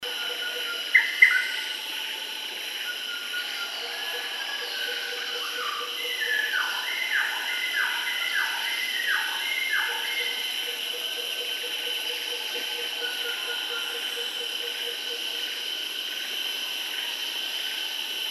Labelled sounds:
Greater Racket-tailed Drongo (Dicrurus paradiseus)
- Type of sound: song
- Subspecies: brachyphorus
- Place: Kubah National Park, nr Park HQ, Sarawak, Malaysia
- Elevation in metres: 180
- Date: 2014-02-16 07:35
- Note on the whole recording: Probably the same bird as XC190032 or its mate